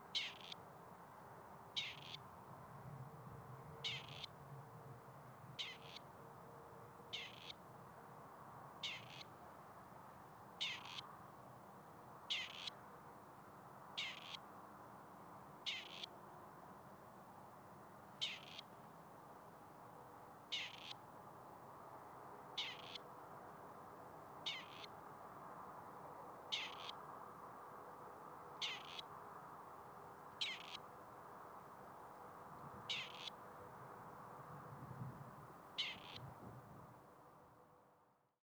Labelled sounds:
Grey Partridge (Perdix perdix)
- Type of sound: song